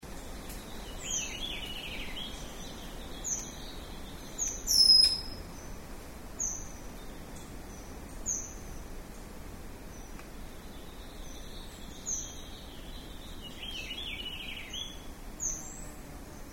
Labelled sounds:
Black-ringed White-eye (Zosterops anomalus)
- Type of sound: song
- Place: Sulawesi: nr Molino, Lompobattang Mts, Indonesia
- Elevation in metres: 1250
- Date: 2011-08-27 09:40
- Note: Perched above my head and originally ID as Z. montanus but song is clearly not that species